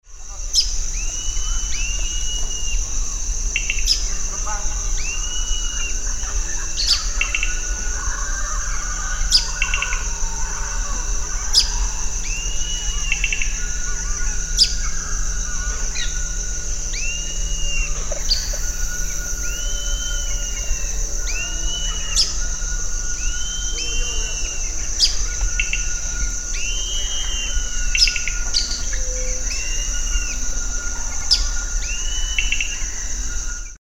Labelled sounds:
Rusty-margined Flycatcher (Myiozetetes cayanensis)
- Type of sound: Call?
- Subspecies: cayanensis
- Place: Tipishca Lodge, Madre de Dios, Peru
- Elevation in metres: 150
- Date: 2009-08-01 17:20
- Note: Human noises (talking, boat) in BG